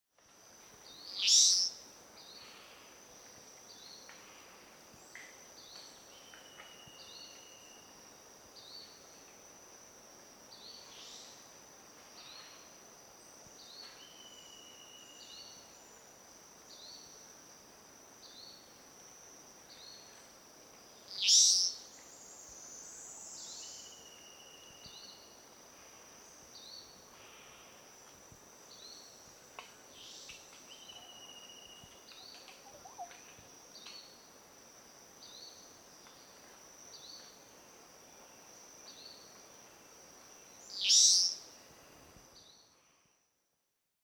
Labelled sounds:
White-crowned Manakin (Pseudopipra pipra)
- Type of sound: lekking calls
- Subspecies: anthracina
- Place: Rancho Naturalista, Costa Rica
- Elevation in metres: 1000
- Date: 2010-03-25 10:36
- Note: Calls from a male at a lek